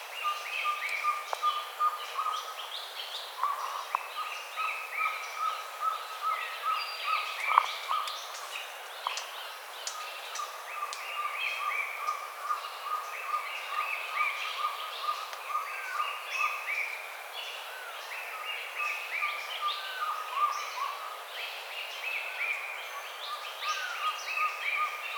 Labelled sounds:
Bar-tailed Trogon (Apaloderma vittatum)
- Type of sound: song
- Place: Vikongwa camp and general area, Ndundulu, Udzungwa Mts, Tanzania
- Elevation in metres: 1400
- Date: 2018-11-04 08:34
- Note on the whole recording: Volume increase and high pass filter applied using Audacity. At least two birds in song and possible call